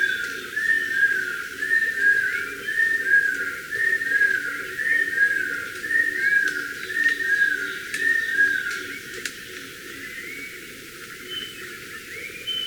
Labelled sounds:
Barred Long-tailed Cuckoo (Cercococcyx montanus)
- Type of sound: song